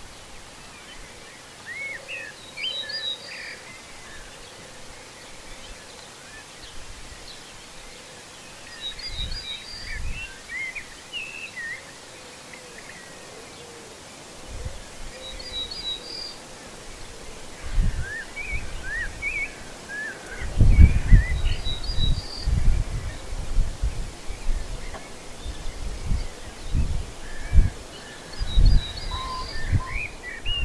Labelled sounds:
Ortolan Bunting (Emberiza hortulana)
- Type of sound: song